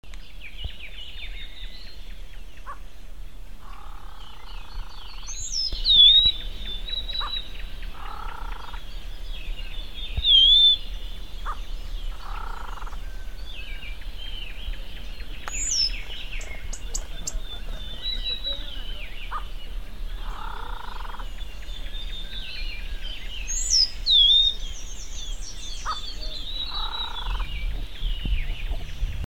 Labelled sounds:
Collared Antshrike (Thamnophilus bernardi)
- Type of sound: call
- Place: Quebrada Shambo, Zona Reservada Laquipampa, Ferrenafe, Lambayeque, Peru
- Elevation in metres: 1400
- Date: 2006-02-16 6:53
- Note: the antshrike was pretty close but the calls are not loud, especially compared to loud calls by pres. T.reevei